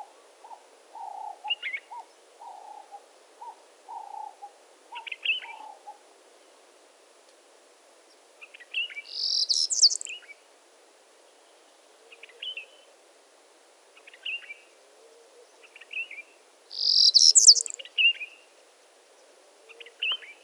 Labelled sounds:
Cinnamon-breasted Bunting (Emberiza tahapisi)
- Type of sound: call